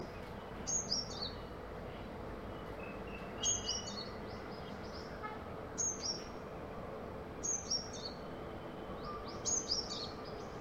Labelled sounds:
Loten's Sunbird (Cinnyris lotenius)
- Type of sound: call
- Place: Sirimalwatta, Kandy, Central Province, Sri Lanka
- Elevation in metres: 460
- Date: 2013-12-02 06:00